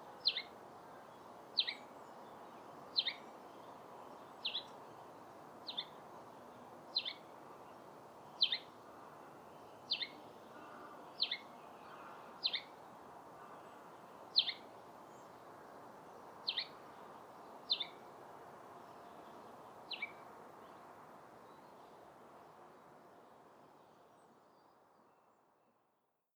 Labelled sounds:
House Sparrow (Passer domesticus)
- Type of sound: song